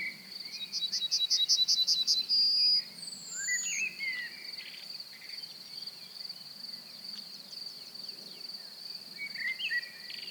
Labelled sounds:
Yellowhammer (Emberiza citrinella)
- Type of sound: song